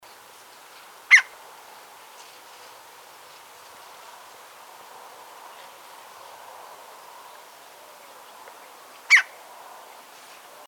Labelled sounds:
European Green Woodpecker (Picus viridis)
- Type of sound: call
- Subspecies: viridis
- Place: Wicken Fen, Cambridgeshire, England, United Kingdom
- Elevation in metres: 0
- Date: 2019-07-29 07:11